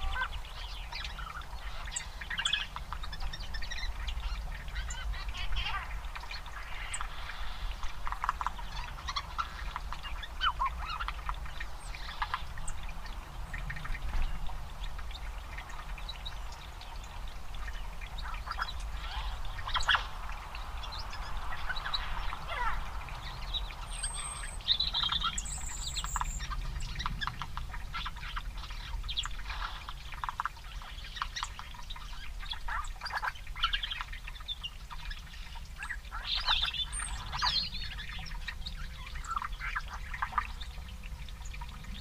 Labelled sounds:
Eurasian Jay (Garrulus glandarius)
- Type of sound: song